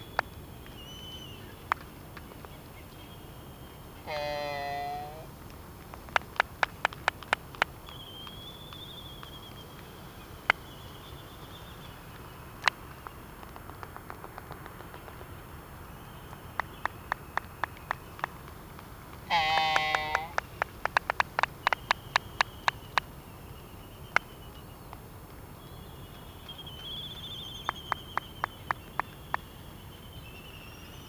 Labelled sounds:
Laysan Albatross (Phoebastria immutabilis)
- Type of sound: call